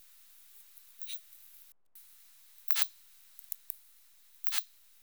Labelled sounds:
Macpherson's Striped Bush-cricket (Odontura macphersoni)
- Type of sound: calling song
- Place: Guarda, Serra da Estrela, Nave de San Antonio, 2012-08-09 loc.3, Portugal
- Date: 2012-08-10 03:00